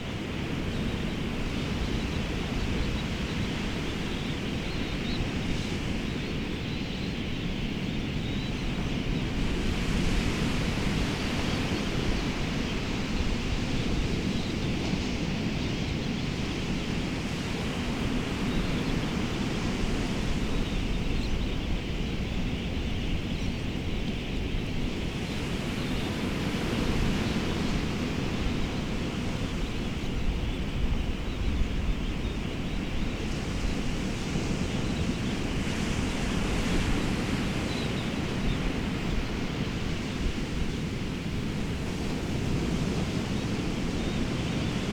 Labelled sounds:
Dunlin (Calidris alpina)
- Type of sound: call